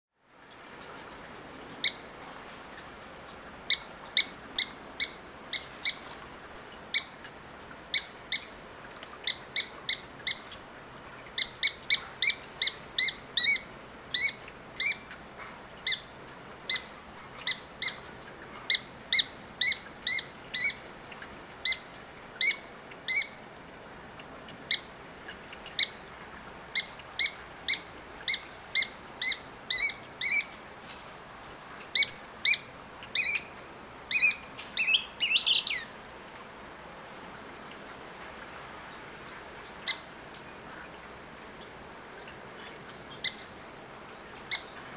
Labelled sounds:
Couch's Kingbird (Tyrannus couchii)
- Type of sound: call
- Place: Bentsen-Rio Grande SP, Texas, United States
- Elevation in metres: 40
- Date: 2016-12-20 10:35